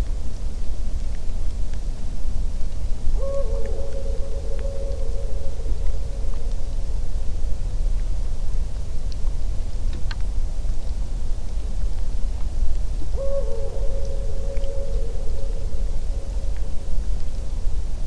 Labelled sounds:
Eurasian Eagle-Owl (Bubo bubo)